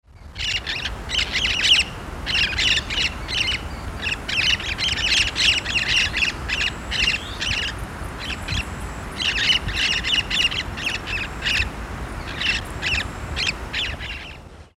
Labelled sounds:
Scaly-headed Parrot (Pionus maximiliani)
- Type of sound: flight call
- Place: Jujuy: 1 km N PN Calilegua: Bananal, Argentina
- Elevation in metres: 600
- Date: 2000-02-19 19:00
- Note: Tape ref. (B: 221-227)